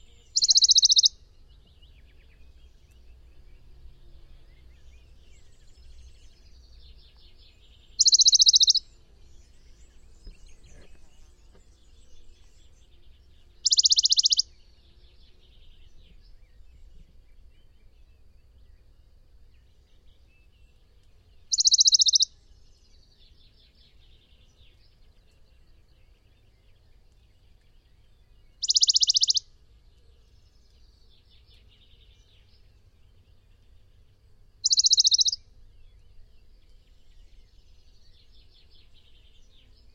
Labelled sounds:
Western Bonelli's Warbler (Phylloscopus bonelli)
- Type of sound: song
- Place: Prieuré de Marcevol, Arboussols, Pyrénées-Orientales, Occitanie, France
- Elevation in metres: 550
- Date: 2017-05-26 09:30